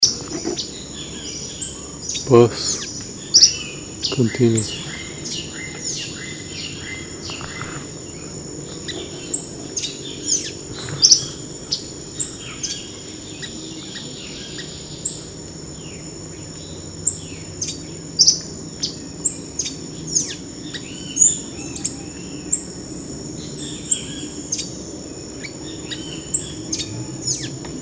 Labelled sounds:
Scaly-breasted Hummingbird (Phaeochroa cuvierii)
- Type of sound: song
- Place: La Guaria, Sarapiqui, Heredia, Costa Rica
- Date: 2011-08-13 6:29